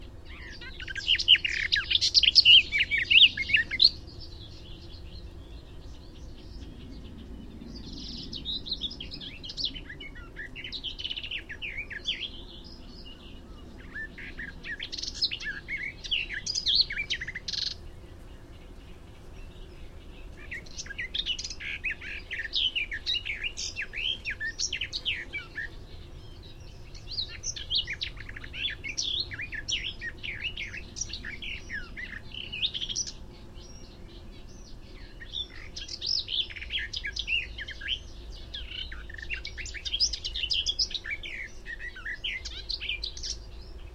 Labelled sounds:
Garden Warbler (Sylvia borin)
- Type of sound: imitation, song
- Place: Frossay, Loire-Atlantique, Pays de la Loire, France
- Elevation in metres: 0
- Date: 2017-06-04 09:30
- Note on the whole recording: wildtronics mono amplified DR05 mimicry like chaffinch